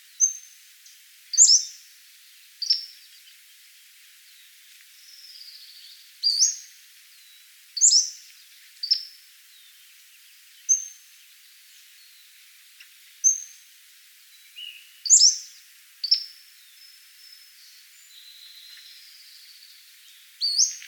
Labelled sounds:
Pacific-slope Flycatcher (Empidonax difficilis)
- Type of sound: song